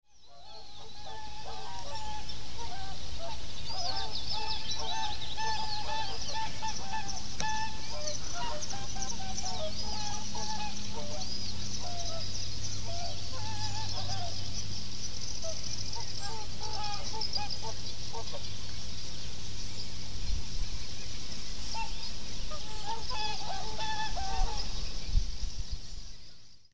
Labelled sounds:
Whooper Swan (Cygnus cygnus)
- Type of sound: song
- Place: Siikalahti, Parikkala, South Karelia, Finland
- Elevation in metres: 70
- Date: 2014-06-05 07:50